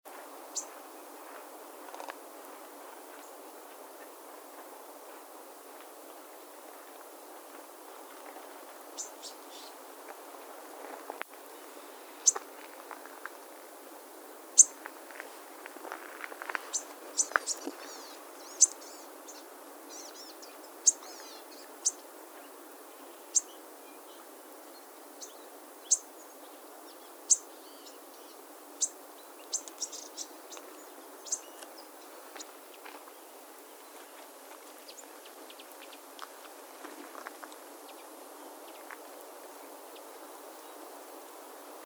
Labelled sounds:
Colima Warbler (Leiothlypis crissalis)
- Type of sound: call
- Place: Pinnacles trail, Chisos Mts, Brewster Co., TX, United States
- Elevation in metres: 1900
- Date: 2007-04-25 17:25
- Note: Natural calls (two kinds) from two birds, including chase notes